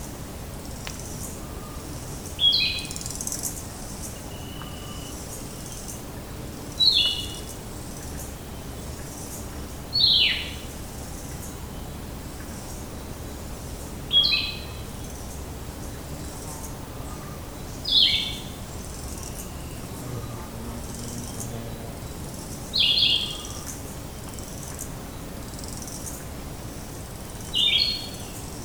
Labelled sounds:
Andean Solitaire (Myadestes ralloides)
- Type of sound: song